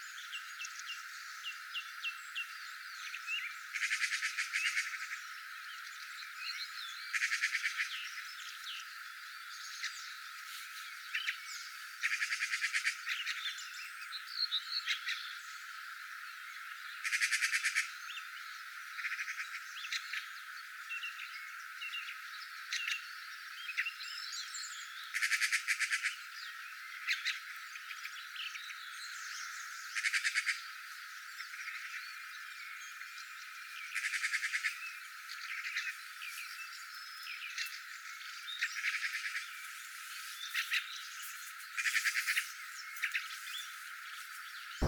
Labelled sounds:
Eurasian Magpie (Pica pica)
- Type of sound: alarm call